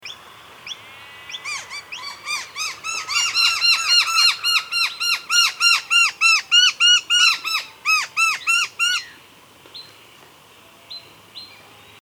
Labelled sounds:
Noisy Miner (Manorina melanocephala)
- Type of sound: call
- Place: East Devonport, Latrobe Council, Tasmania, Australia
- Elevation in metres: 50
- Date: 2019-08-11 10:00